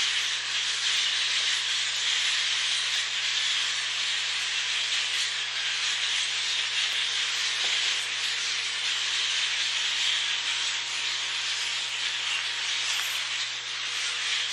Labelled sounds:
Common Grackle (Quiscalus quiscula)